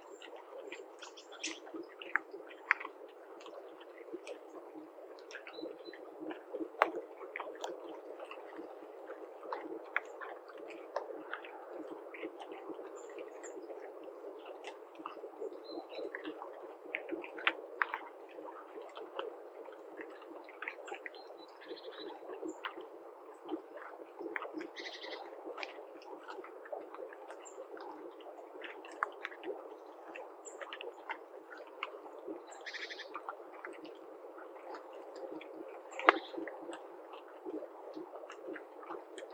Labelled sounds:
Great Tit (Parus major)
- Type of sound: call